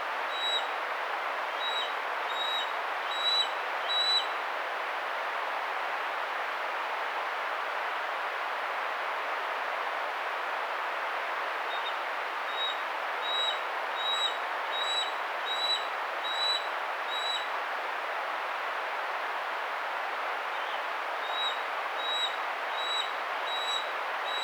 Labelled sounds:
Harris's Hawk (Parabuteo unicinctus)